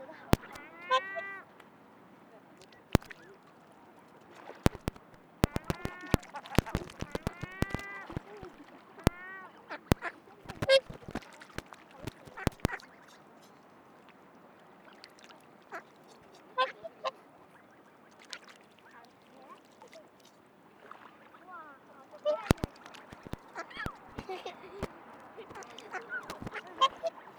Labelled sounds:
Whooper Swan (Cygnus cygnus)
- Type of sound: call